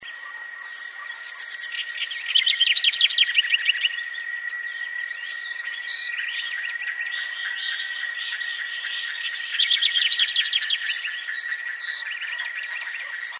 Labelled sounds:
House Wren (Troglodytes aedon)
- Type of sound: song
- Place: Rio Preto da Eva, Presidente Figuereido, Amazonas, Brazil
- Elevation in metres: 100
- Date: 2015-09-08 05:30
- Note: Natural song from a bird about 3m up in coconut palm along entrance road to hotel. Lots of insect noise